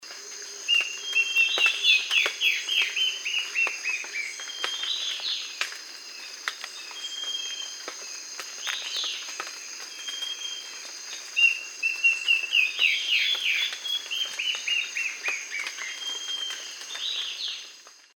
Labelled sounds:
Imeri Warbling Antbird (Hypocnemis flavescens)
- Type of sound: duet, song
- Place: São Gabriel da Cachoeira, Amazonas, Brazil
- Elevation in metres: 70
- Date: 2004-08-07 06:49